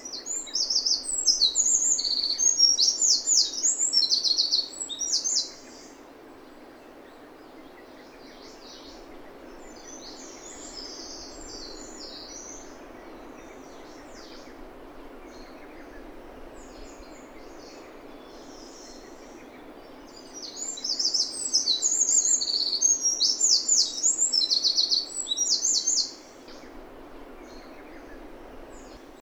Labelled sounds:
Eurasian Wren (Troglodytes troglodytes)
- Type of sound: song